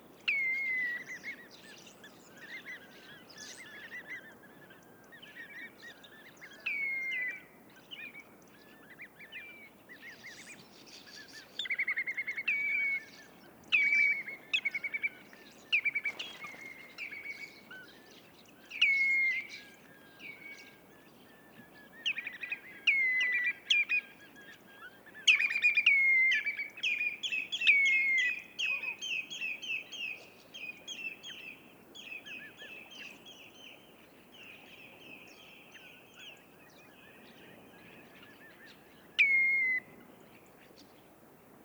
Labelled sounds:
Common Redshank (Tringa totanus)
- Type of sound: call
- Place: Boulmer, Northumberland, England, United Kingdom
- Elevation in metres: 0
- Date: 2008-12-31 09:30